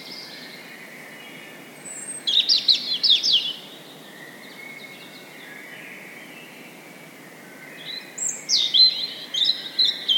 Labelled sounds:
European Robin (Erithacus rubecula)
- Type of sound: song